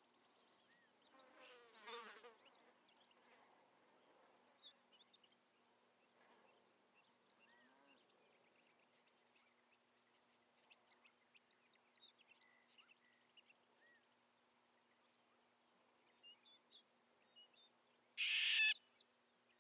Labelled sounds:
Loggerhead Shrike (Lanius ludovicianus)